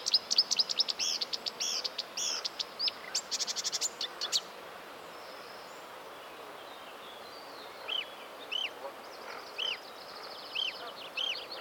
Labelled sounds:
Marsh Warbler (Acrocephalus palustris)
- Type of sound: song